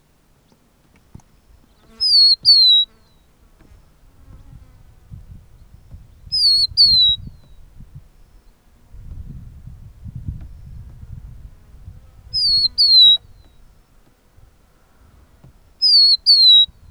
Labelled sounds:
Rufous-naped Lark (Mirafra africana)
- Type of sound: call